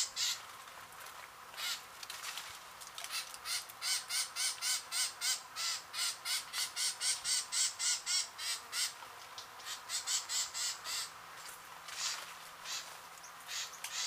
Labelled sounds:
White-eyed Vireo (Vireo griseus)
- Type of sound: call